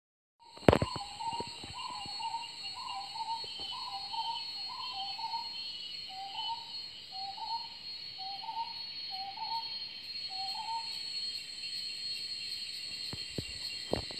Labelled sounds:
Marbled Wood Quail (Odontophorus gujanensis)
- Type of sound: song
- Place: El Paujil ProAves reserve, Colombia
- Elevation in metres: 240
- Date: 2016-07-20 09:00